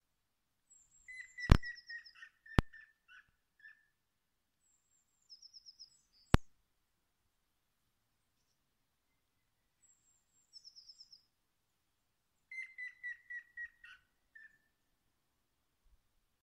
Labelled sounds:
Grey-headed Woodpecker (Picus canus)
- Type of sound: song
- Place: Naantali, Åbo, Southwest Finland, Finland
- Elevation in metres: 0
- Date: 2020-02-14 14:00
- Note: Has been singing since february, haven´t seen the bird